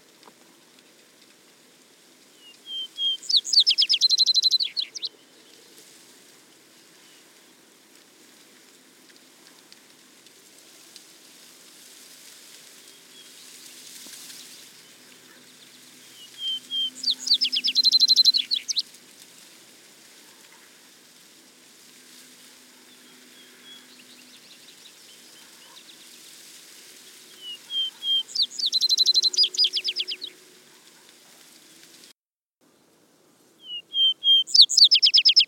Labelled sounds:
Vesper Sparrow (Pooecetes gramineus)
- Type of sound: song